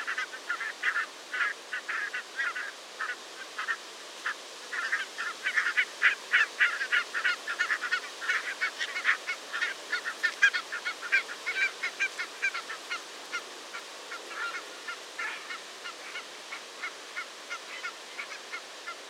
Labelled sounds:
Barnacle Goose (Branta leucopsis)
- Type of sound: call